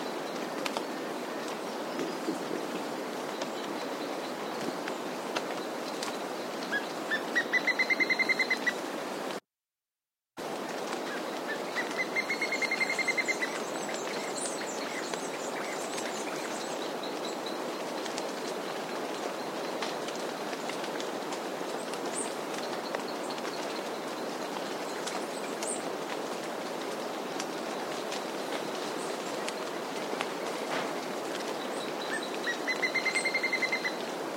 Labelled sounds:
Black-throated Tody-Tyrant (Hemitriccus granadensis)
- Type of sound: call